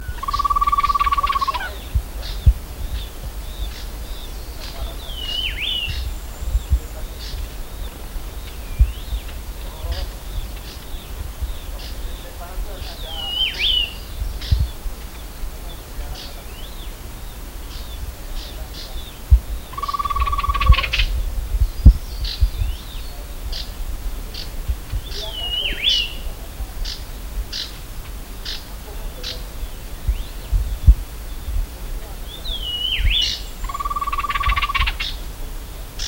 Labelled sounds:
Crescent-chested Babbler (Cyanoderma melanothorax)
- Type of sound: song
- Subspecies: intermedium
- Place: Taman Hidup, Yang Highlands, Gading, Probolinggo, Jawa Timur, Indonesia
- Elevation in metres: 2000
- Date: 1989-06-05 06:32